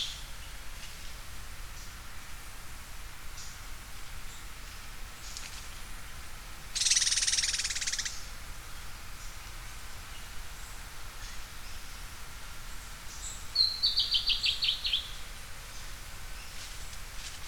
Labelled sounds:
Bertoni's Antbird (Drymophila rubricollis)
- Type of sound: song